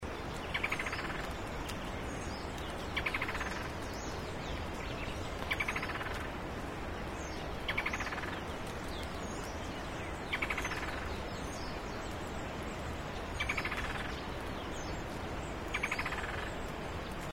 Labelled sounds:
Slaty Spinetail (Synallaxis brachyura)
- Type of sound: song
- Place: Montezuma Peak Road, Pueblo Rico, Risaralda, W Andes - Tatama National Park, Colombia
- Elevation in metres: 1300
- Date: 2013-07-10 08:00